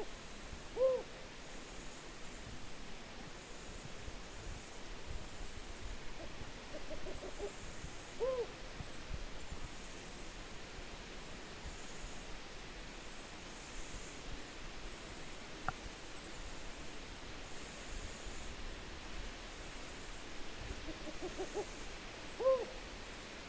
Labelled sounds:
Rufous-banded Owl (Strix albitarsis)